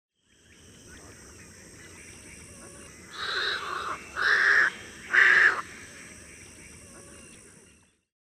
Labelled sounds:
Little Blue Heron (Egretta caerulea)
- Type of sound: call
- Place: Orlando Wetlands, Christmas, Orange County, Florida, United States
- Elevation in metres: 0
- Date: 2013-07-18 06:48
- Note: full grown Immature with white and blue feathers